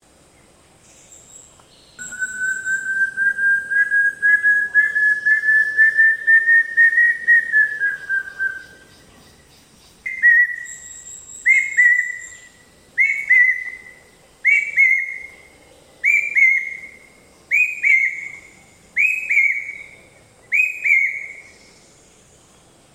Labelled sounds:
Dark Hawk-Cuckoo (Hierococcyx bocki)
- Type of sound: call, dawn song
- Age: adult
- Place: Fraser's Hill (Mager), Pahang, Malaysia
- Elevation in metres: 1300
- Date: 2021-11-09 07:00